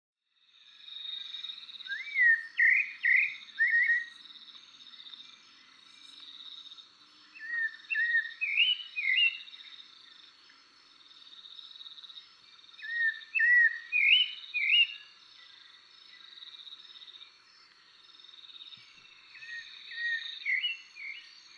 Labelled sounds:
Pale-breasted Thrush (Turdus leucomelas)
- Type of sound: song
- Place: Colakreek, Para, Suriname
- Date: 2014-03-22 06:00